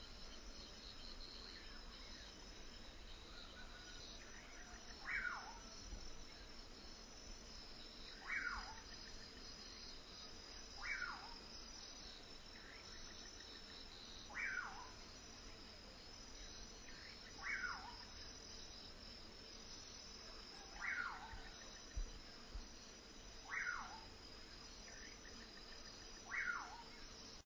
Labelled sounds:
Pauraque (Nyctidromus albicollis)